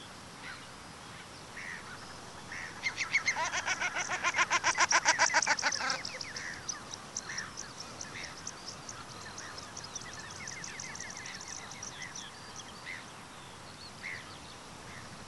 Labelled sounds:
Common Shelduck (Tadorna tadorna)
- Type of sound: nocturnal flight call
- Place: Coddstown, Wexford, County Wexford, Ireland
- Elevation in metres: 0
- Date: 2022-05-04 02:00